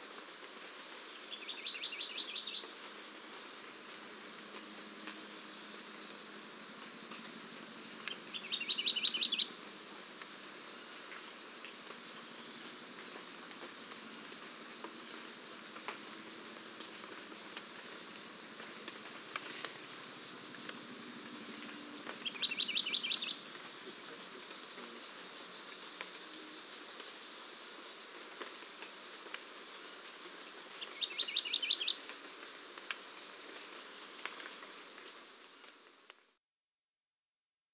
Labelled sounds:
Wedge-billed Woodcreeper (Glyphorynchus spirurus)
- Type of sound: call